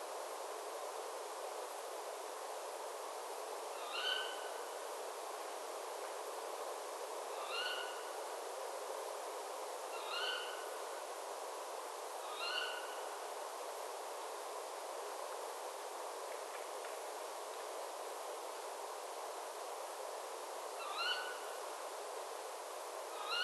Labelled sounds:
Tawny Owl (Strix aluco)
- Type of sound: call